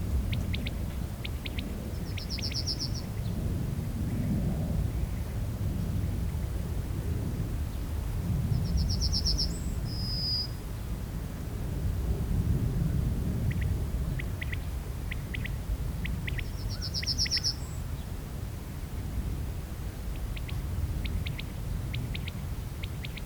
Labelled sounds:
Common Quail (Coturnix coturnix)
- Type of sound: song